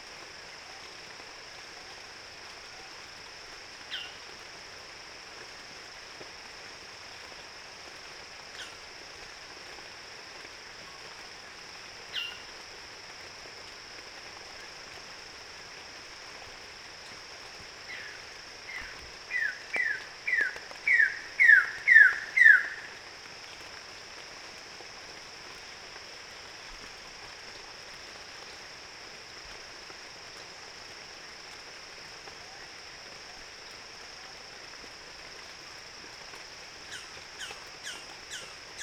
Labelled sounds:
Wilson's Bird-of-paradise (Diphyllodes respublica)
- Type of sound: song